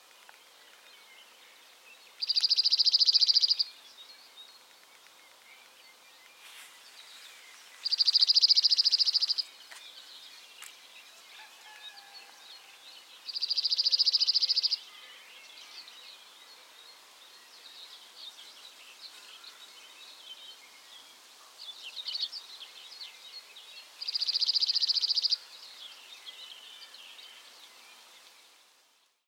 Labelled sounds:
Cirl Bunting (Emberiza cirlus)
- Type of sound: song